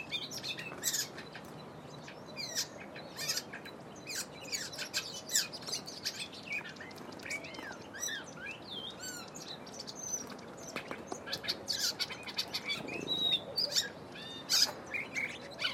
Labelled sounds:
Icterine Warbler (Hippolais icterina)
- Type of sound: song